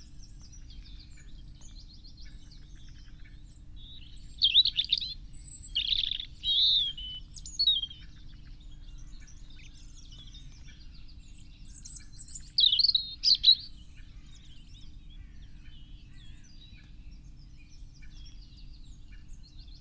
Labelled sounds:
European Robin (Erithacus rubecula)
- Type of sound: song